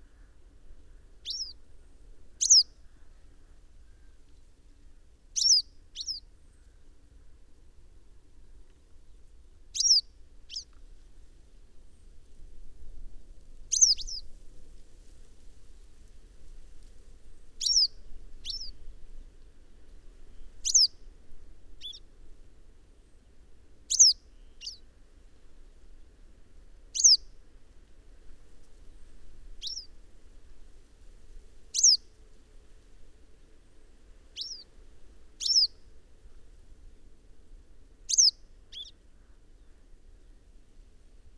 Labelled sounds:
Western Yellow Wagtail (Motacilla flava)